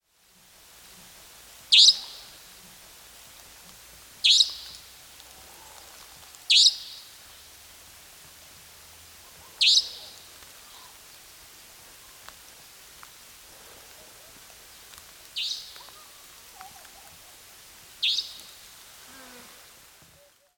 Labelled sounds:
Savanna Nightjar (Caprimulgus affinis)
- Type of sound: song
- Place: Near Gir Forest NP, Gujarat, India
- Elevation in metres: 360
- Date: 2017-03-04 06:00
- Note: After a full night of illegally waiting for lions to appear at a drinking spot (which they didn't), these birds suddenly were calling abundantly during dawn